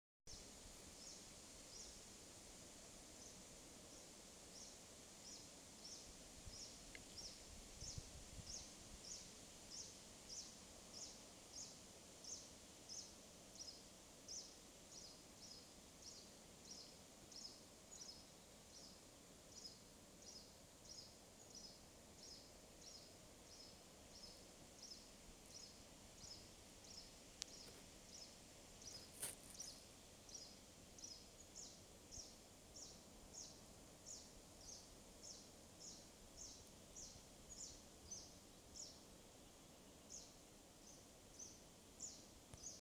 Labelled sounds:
Greenish Warbler (Phylloscopus trochiloides)
- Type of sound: alarm call, call
- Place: Sälbo lövskog, Gotska Sandön, Gotland, Gotlands län, Sweden
- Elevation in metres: 30
- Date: 2019-06-28 17:03
- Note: Uncertain about the species identity, while the quality of the call is most similar to greenish warbler. Or is it just a strange version of the warning call of lesser flycatcher that I observed and recorded nearby?